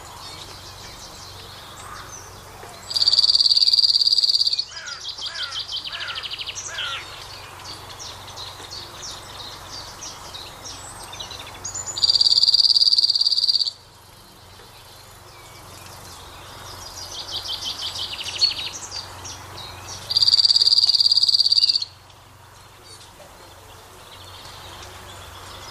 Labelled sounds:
Cirl Bunting (Emberiza cirlus)
- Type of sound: song
- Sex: male
- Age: adult
- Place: Tréméven, Côtes-d'Armor, Bretagne, France
- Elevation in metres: 60
- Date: 2020-06-15 17:30